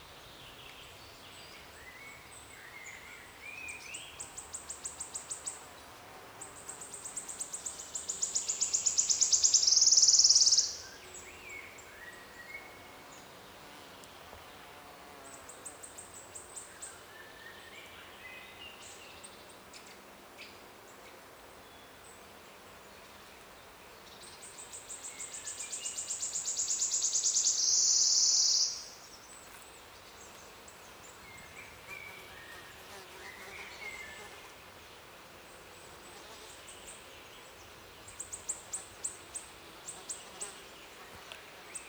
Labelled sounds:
Wood Warbler (Phylloscopus sibilatrix)
- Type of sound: song